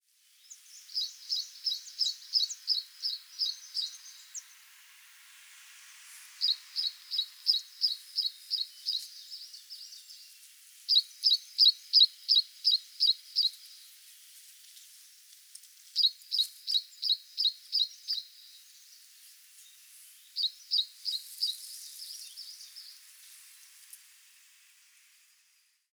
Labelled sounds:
Hill Prinia (Prinia superciliaris)
- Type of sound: subsong
- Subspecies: erythropleura
- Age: adult
- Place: Doi Inthanon, Ban Luang, Chom Thong District, Chiang Mai, Thailand
- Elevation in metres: 2200
- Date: 2022-04-11 13:00